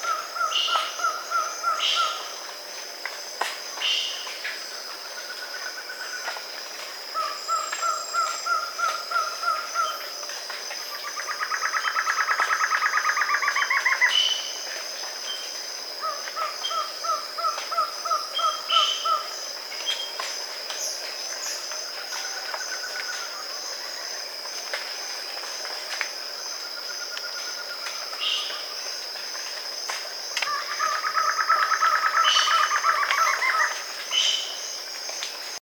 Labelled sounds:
Amazonian Antshrike (Thamnophilus amazonicus)
- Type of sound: song